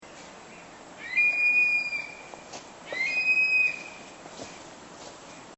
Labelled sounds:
Wahlberg's Eagle (Hieraaetus wahlbergi)
- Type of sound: call
- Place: Gwassi Hills, Kenya
- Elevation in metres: 2150
- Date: 2012-02-21 13:30